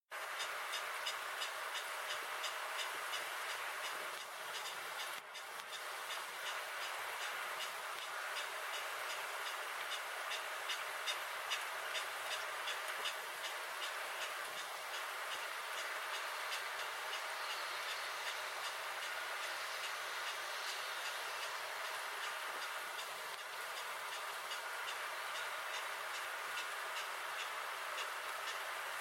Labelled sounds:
Clapper Rail (Rallus crepitans)
- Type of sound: song
- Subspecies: saturatus
- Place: South Padre Island Convention Center, South Padre Island, Cameron County, Texas, United States
- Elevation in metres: 0
- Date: 2015-01-19 14:00
- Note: More rapid pace clacking calls